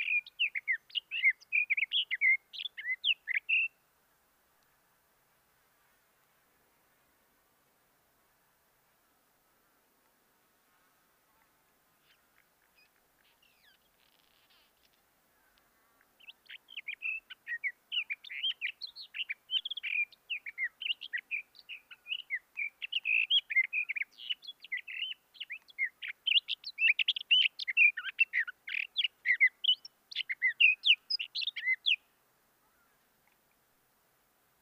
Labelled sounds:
Sage Thrasher (Oreoscoptes montanus)
- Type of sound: song